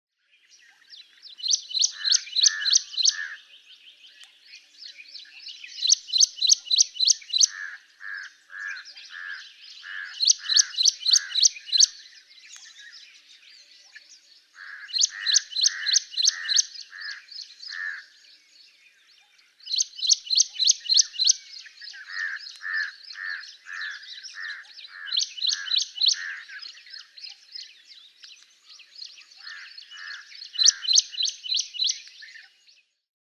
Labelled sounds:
Ashy Prinia (Prinia socialis)
- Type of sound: song
- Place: Mysore-Ooty Rooad, The Nilgiris County, Tamil Nadu, India
- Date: 2017-04-18 7:15